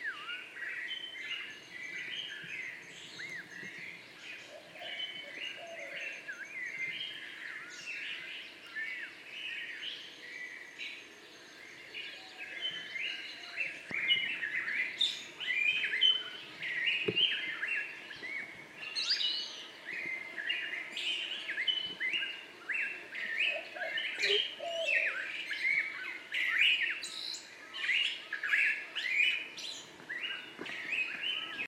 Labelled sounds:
Rufous-backed Thrush (Turdus rufopalliatus)
- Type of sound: song